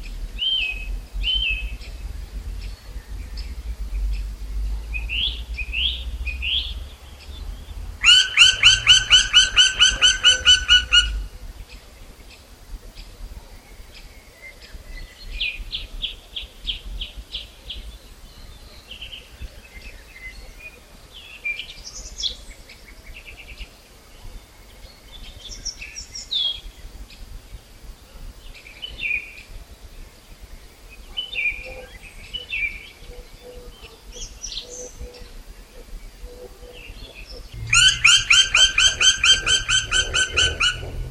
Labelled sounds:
Black Woodpecker (Dryocopus martius)
- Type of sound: song